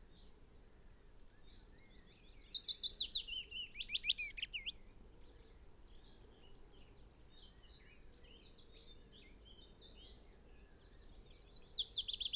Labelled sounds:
Willow Warbler (Phylloscopus trochilus)
- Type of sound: song